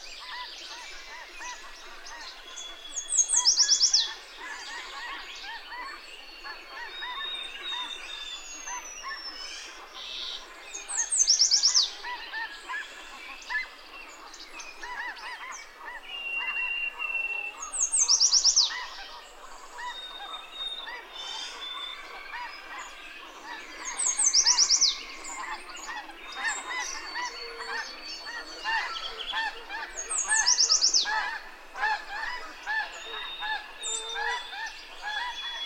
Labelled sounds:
Harris's Sparrow (Zonotrichia querula)